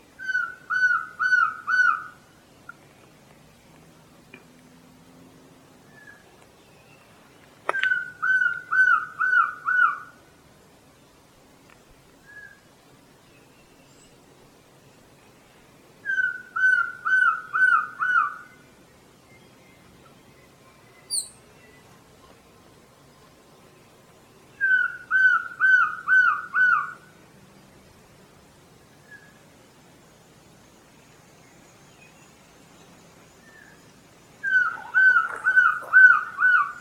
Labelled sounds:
Black-throated Trogon (Trogon rufus)
- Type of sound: song
- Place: Rio do Sul, Rio do Sul, Santa Catarina, Brazil
- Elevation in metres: 650
- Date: 2020-10-31 12:00